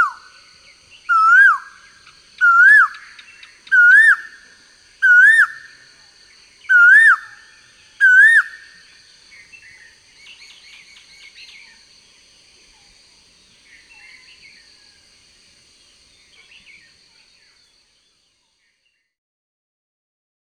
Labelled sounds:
Asian Koel (Eudynamys scolopaceus)
- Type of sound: song